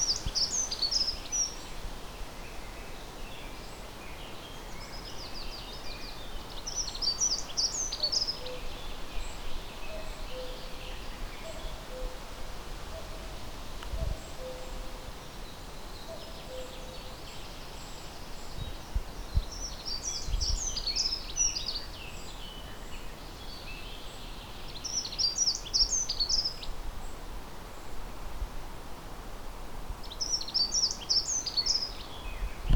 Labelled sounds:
Dunnock (Prunella modularis)
- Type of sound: song